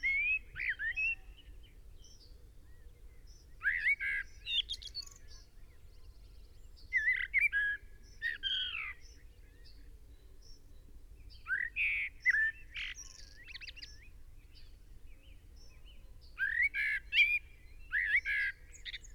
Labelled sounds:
Common Blackbird (Turdus merula)
- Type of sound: song